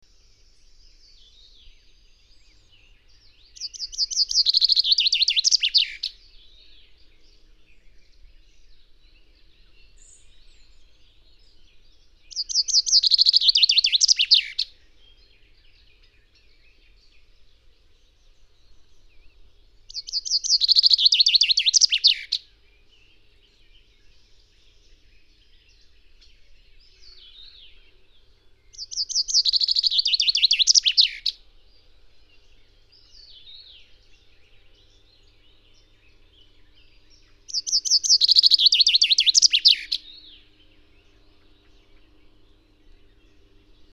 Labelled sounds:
Common Chaffinch (Fringilla coelebs)
- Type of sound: song
- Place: Gmina Białowieża, Hajnówka County, Podlaskie Voivodeship, Poland
- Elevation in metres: 160
- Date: 2007-06-08 05:30